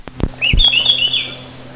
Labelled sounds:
White-breasted Wood Wren (Henicorhina leucosticta)
- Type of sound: song
- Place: La Selva Lodge, Sucumbios/Napo, Ecuador
- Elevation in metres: 230
- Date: 1991-02-12